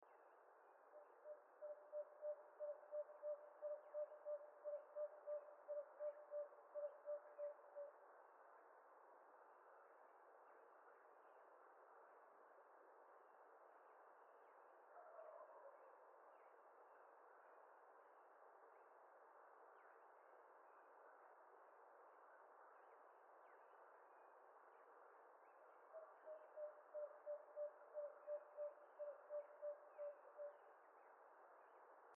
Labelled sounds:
Whiskered Screech Owl (Megascops trichopsis)
- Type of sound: song
- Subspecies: aspersus
- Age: adult
- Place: Rucker Canyon, Chiricahua Mountains, United States
- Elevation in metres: 1800
- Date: 2020-05-05 04:57
- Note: irregular cadence songs (two)